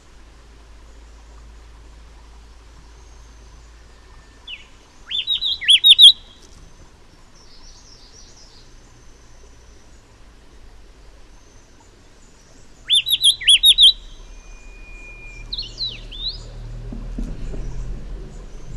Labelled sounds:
Tawny-breasted Wren-Babbler (Spelaeornis longicaudatus)
- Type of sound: song